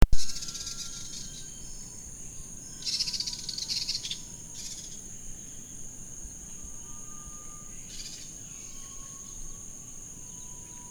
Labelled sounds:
Giant White-eye (Megazosterops palauensis)
- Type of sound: call
- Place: Crocodile Road, Peleliu, Palau
- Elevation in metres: 10
- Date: 2012-11-24 06:30
- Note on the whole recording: The 'wind-up toy' call as per Pratt